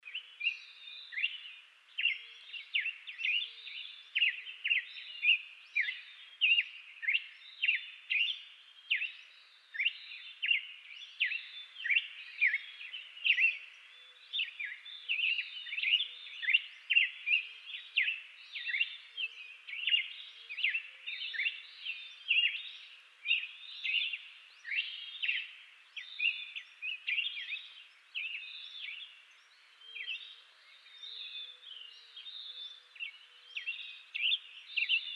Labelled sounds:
Hepatic Tanager (Piranga hepatica)
- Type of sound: song
- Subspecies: hepatica
- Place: Cave Creek Canyon, Middle Fork, Chiricahua Mountains, Cochise County, Arizona, United States
- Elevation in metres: 1600
- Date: 2015-05-29 04:55